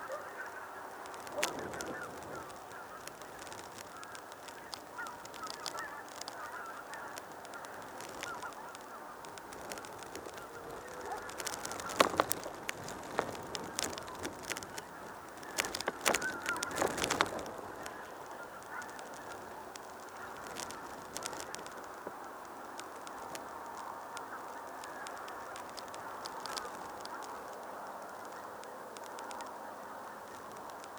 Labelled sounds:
Greater White-fronted Goose (Anser albifrons)
- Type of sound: nocturnal flight call